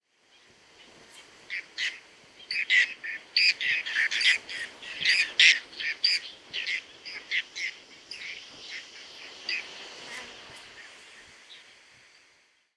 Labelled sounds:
Whiskered Tern (Chlidonias hybrida)
- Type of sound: call, flight call
- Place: Marais de Remoules (Camargue), Arles, Bouches-du-Rhone, France
- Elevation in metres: 0
- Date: 2017-07-09 08:30